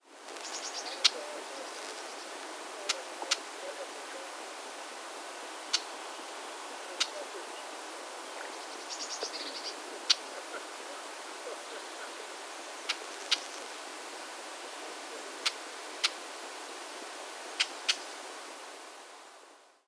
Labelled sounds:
Red-backed Shrike (Lanius collurio)
- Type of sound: alarm call
- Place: Porvarinlahti, Helsinki, Uusimaa, Finland
- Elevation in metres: 0
- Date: 2017-07-22 10:30